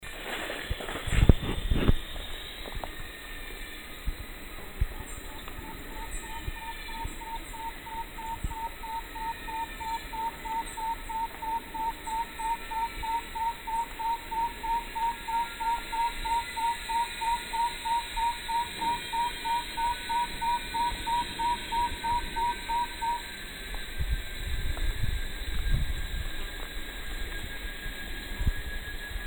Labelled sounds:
Spotted Bamboowren (Psilorhamphus guttatus)
- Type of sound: song
- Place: Sao Jose dos Campos, state of Sao Paulo, Brazil
- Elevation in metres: 700
- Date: 2013-02-17 11:00